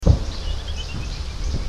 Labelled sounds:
Sora (Porzana carolina)
- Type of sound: song
- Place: Wood Buffalo (near Fort McMurray), Division No. 16, Alberta, Canada
- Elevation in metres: 260
- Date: 2013-06-08 04:30